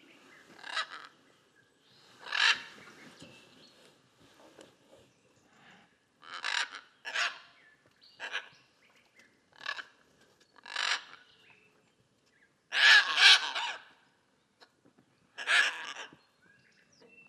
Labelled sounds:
Military Macaw (Ara militaris)
- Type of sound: call